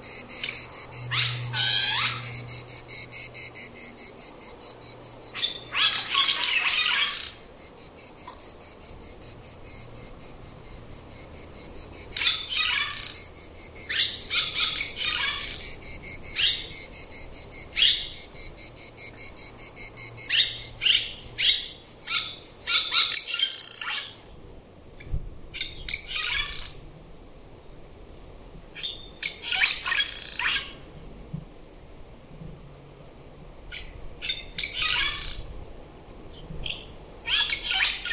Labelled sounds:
Red-rumped Swallow (Cecropis daurica)